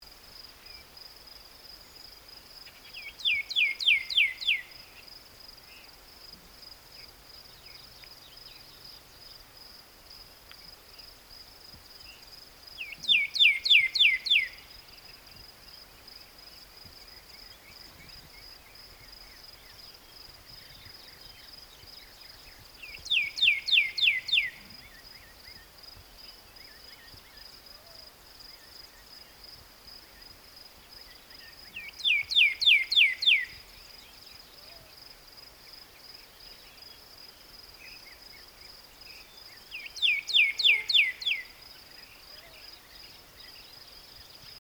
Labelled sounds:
Pyrrhuloxia (Cardinalis sinuatus)
- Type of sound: song
- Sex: male
- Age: adult
- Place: Buenos Aires National Wildlife Refuge, Pima County, Arizona, United States
- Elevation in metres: 1100
- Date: 2019-07-23 06:00
- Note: About 30m away in mesquite woodland